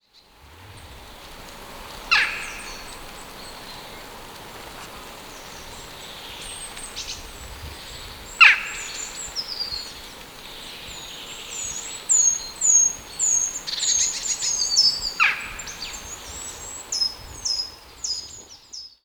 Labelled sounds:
Western Jackdaw (Coloeus monedula)
- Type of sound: flight call
- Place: Viborg, Viborg Municipality, Central Denmark Region, Denmark
- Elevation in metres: 30
- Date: 2023-03-12 09:59